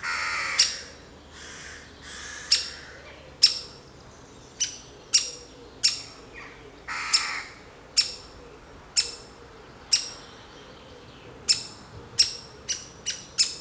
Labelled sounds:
Great Spotted Woodpecker (Dendrocopos major)